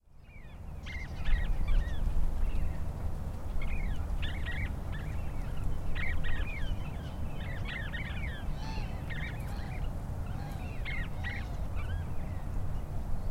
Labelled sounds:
Grey Hypocolius (Hypocolius ampelinus)
- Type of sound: call
- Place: Lulu Island, Abu Dhabi, United Arab Emirates
- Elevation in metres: 0
- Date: 2015-02-13 08:00
- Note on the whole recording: Small flock mostly hidden in interior of a favoured ghaf tree. Same birds as XC216820